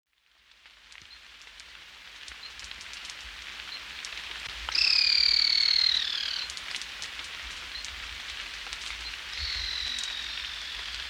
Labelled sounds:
Rufous-headed Pygmy Tyrant (Pseudotriccus ruficeps)
- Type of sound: song
- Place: ACP Abra Patricia-Alto Nieva, San Martín, Peru
- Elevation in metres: 2500